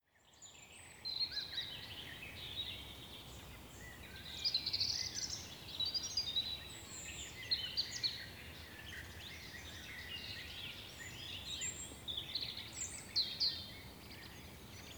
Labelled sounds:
Eurasian Woodcock (Scolopax rusticola)
- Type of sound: song
- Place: Naturpark Stromberg-Heuchelberg, Baden-Württemberg, Germany
- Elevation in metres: 300
- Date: 2021-05-23 21:25
- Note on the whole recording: Roding area of Eurasian Woodcock Scolopax rusticola in mixed forest. Recording starts with distant approach of singing / calling Woodcock(s). Two singers. Extract of XC652728. Equipment: Sony PCM-D100